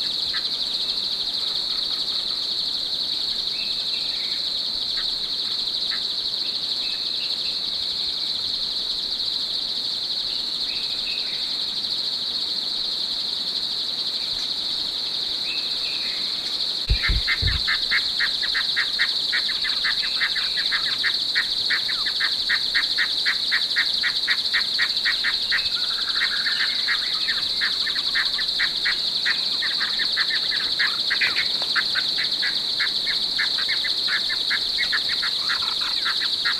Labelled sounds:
Tanzanian Illadopsis (Illadopsis distans)